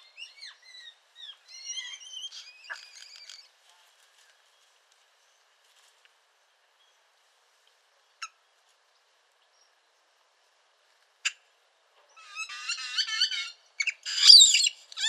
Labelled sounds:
Great-tailed Grackle (Quiscalus mexicanus)